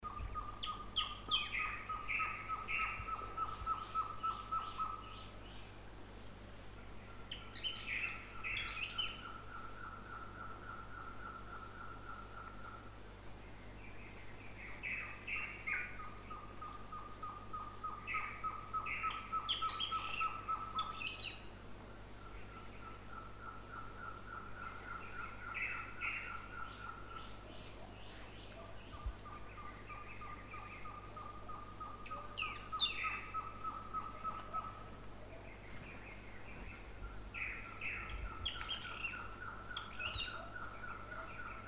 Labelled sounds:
Serra do Mar Tyrant-Manakin (Neopelma chrysolophum)
- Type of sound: call
- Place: Caraça Park, Minais Gereis, Brazil
- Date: 2006-09-30 11:00